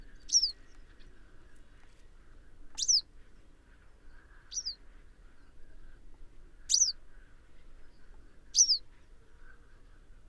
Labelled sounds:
Western Yellow Wagtail (Motacilla flava)
- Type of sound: call, flight call
- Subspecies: flavissima
- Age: adult
- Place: Ryedale District (near West Lutton), North Yorkshire, England, United Kingdom
- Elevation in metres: 110
- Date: 2020-07-25 06:19